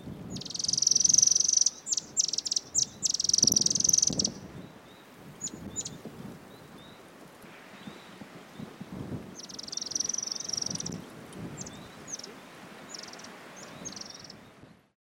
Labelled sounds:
Chestnut-winged Cinclodes (Cinclodes albidiventris)